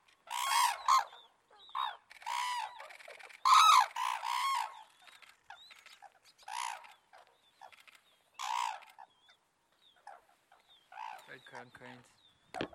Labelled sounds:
Red-crowned Crane (Grus japonensis)